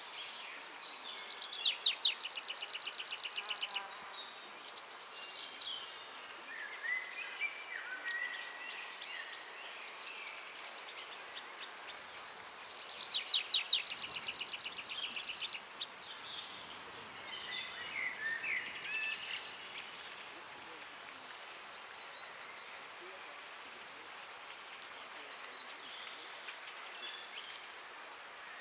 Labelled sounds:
Tree Pipit (Anthus trivialis)
- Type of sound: song